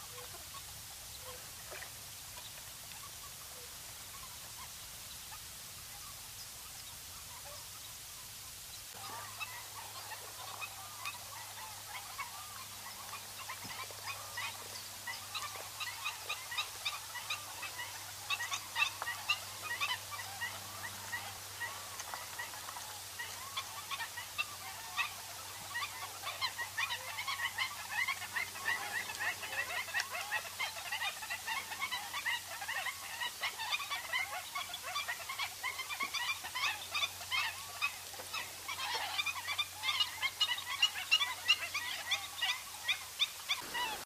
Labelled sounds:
Black-winged Stilt (Himantopus himantopus)
- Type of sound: call